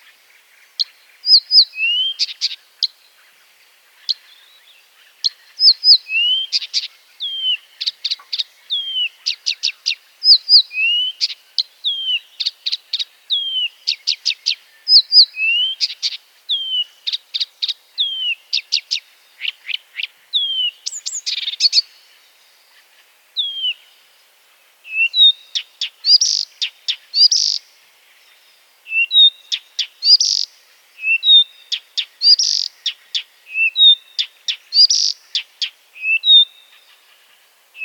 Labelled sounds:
Blyth's Reed Warbler (Acrocephalus dumetorum)
- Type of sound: song